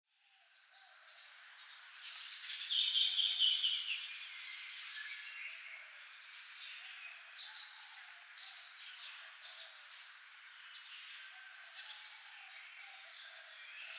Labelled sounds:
Pale Thrush (Turdus pallidus)
- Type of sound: call
- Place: Tianlin Community, Shanghai, China
- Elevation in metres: 10
- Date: 2022-03-23 07:00